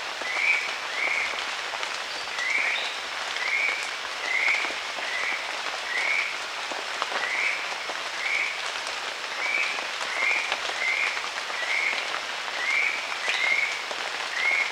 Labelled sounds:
Cryptic Treehunter (Cichlocolaptes mazarbarnetti)
- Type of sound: call